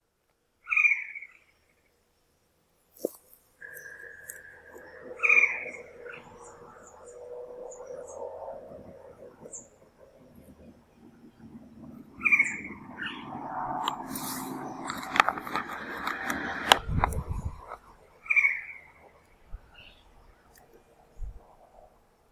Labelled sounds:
Golden-headed Quetzal (Pharomachrus auriceps)
- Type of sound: call
- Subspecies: auriceps
- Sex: male
- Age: adult
- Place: Bosque de Proteccion Alto Mayo, below El Mirador, San Martín, Peru
- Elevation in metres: 1800
- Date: 2019-09-09 11:00
- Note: Filtered for noise reduction